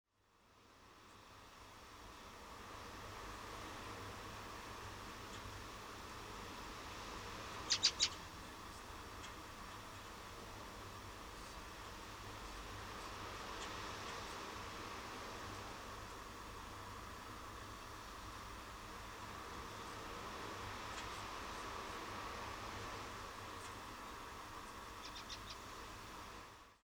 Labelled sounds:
Ring Ouzel (Turdus torquatus)
- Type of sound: flight call, nocturnal flight call
- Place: Premià de Mar, Spain
- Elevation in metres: 0
- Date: 2021-10-13 03:30